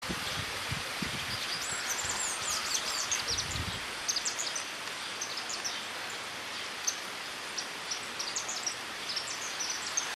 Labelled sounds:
Sick's Swift (Chaetura meridionalis)
- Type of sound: song
- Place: Viçosa, Minas Gerais, Brazil
- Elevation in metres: 800
- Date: 2011-09-27 09:00